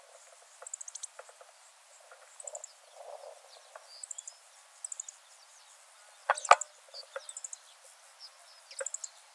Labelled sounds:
Meadow Bunting (Emberiza cioides)
- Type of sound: alarm call
- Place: Yahii Nuur, Sergelen, Dornod, Mongolia
- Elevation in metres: 650
- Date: 2019-07-15 10:30
- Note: time compressed